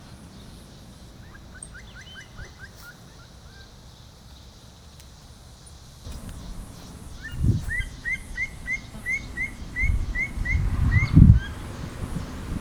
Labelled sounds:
Campo Flicker (Colaptes campestris)
- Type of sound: call
- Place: Reserva do Setor Sítio de Recreio Caraíbas-Goiânia, Goiás, Brazil
- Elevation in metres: 750
- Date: 2022-11-11 11:19